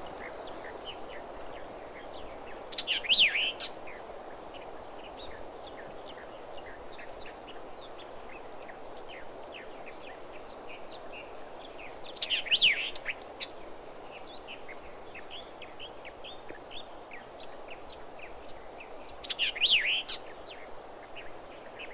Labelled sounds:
Thick-billed Vireo (Vireo crassirostris)
- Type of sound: song